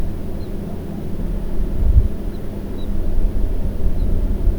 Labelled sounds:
Eurasian Coot (Fulica atra)
- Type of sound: nocturnal flight call
- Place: Marki, Wołomin County, Masovian Voivodeship, Poland
- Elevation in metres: 80
- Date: 2020-04-20 00:30
- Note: Migration night call, can anybody help with ID